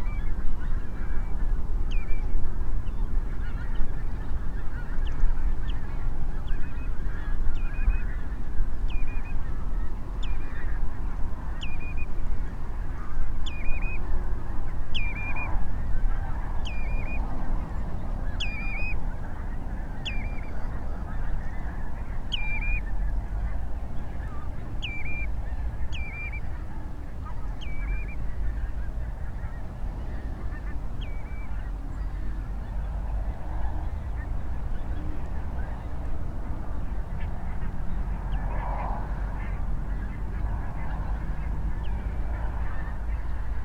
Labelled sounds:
Pink-footed Goose (Anser brachyrhynchus)